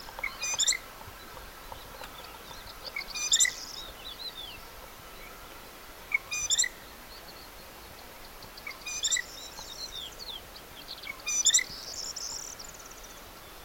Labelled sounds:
Iberian Grey Shrike (Lanius meridionalis)
- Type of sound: call
- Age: adult
- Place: Sierra de Yeguas (Navahermosa), Spain
- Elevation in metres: 420
- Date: 2021-02-17 09:00